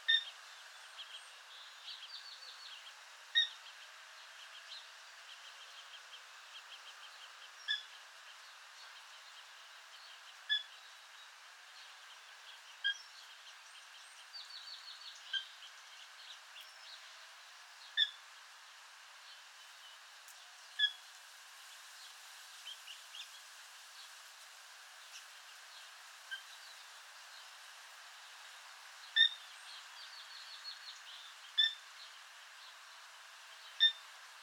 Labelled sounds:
Sora (Porzana carolina)
- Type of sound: call